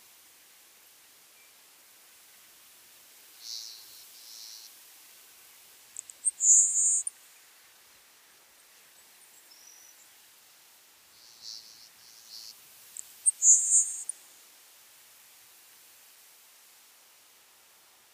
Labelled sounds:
LeConte's Sparrow (Ammospiza leconteii)
- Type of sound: song